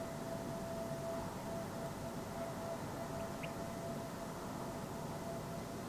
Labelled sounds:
Common Quail (Coturnix coturnix)
- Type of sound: nocturnal flight call
- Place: Moeskroen, Henegouwen, Waals Gewest, Belgium
- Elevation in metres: 30
- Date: 2020-06-16 02:01